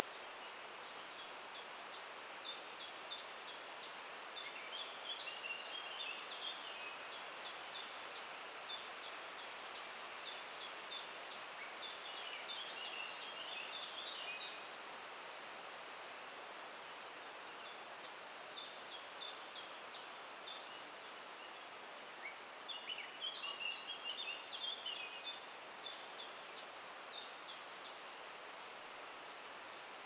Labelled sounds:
Common Chiffchaff (Phylloscopus collybita)
- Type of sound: song
- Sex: male
- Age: adult
- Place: Dubrava, Brescki rajon, Brest Region, Belarus
- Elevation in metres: 160
- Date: 2023-06-08 12:01